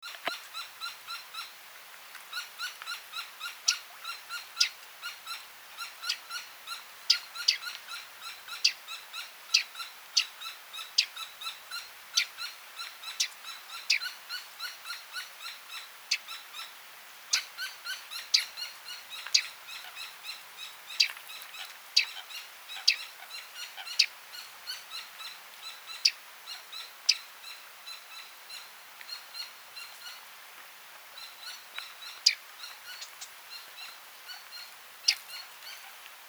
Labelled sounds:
Belding's Yellowthroat (Geothlypis beldingi)
- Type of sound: call
- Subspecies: goldmani
- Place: San José del Cabo, Los Cabos, Baja California Sur, Mexico
- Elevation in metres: 10
- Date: 2017-11-19 11:00